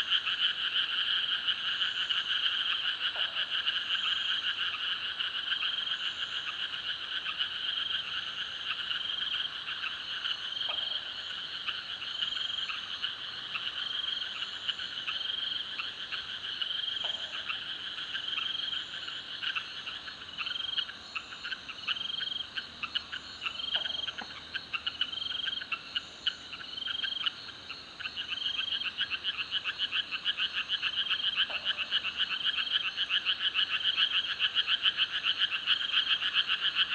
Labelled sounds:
Broad-palmed Frog (Litoria latopalmata)
- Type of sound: advertisement call